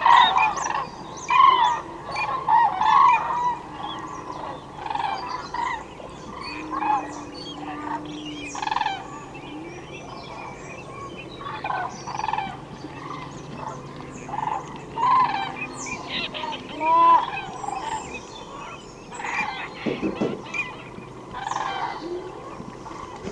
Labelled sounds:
Common Crane (Grus grus)
- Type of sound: call